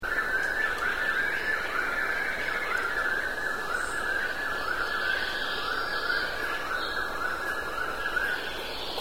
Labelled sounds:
Rufous-breasted Wood Quail (Odontophorus speciosus)
- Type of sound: Song
- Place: La Yunga; on road Vallegrande - Masicurí, Santa Cruz, Bolivia
- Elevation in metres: 1450
- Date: 1993-03-13 6:30